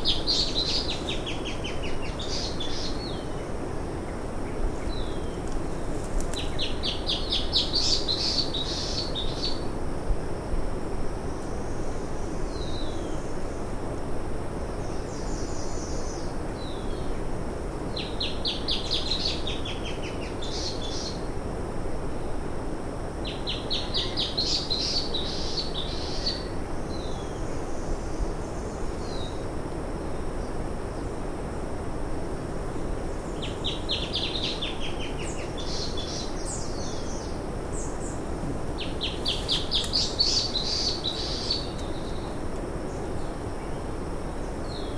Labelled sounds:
East Andean Antbird (Drymophila caudata)
- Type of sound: song